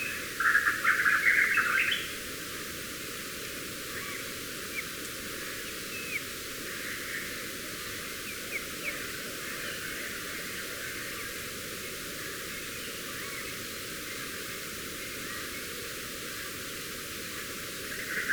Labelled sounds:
Little Greenbul (Eurillas virens)
- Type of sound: song